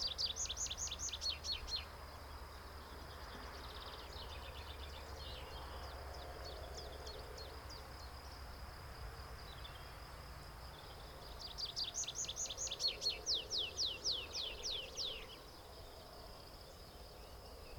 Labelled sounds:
Tree Pipit (Anthus trivialis)
- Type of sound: song